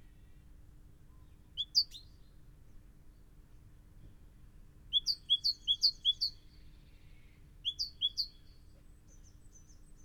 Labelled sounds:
Great Tit (Parus major)
- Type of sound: call